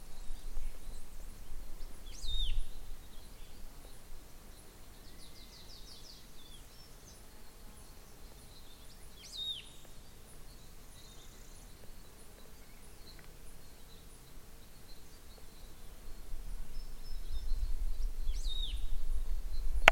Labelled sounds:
Black-cowled Saltator (Saltator nigriceps)
- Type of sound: call
- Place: Reserva Utuana, Utuana, Loja, Ecuador
- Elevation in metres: 2500
- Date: 2014-02-13 11:00